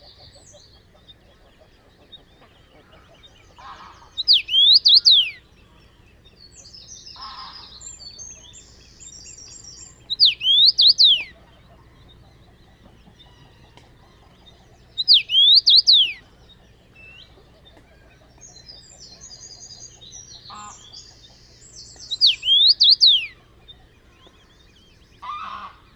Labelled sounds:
Common Rosefinch (Carpodacus erythrinus)
- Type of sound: song